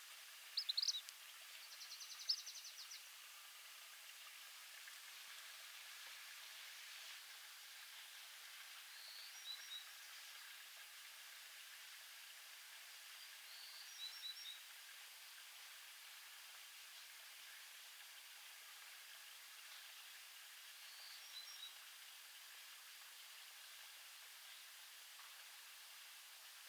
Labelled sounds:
Vermilion Flycatcher (Pyrocephalus obscurus)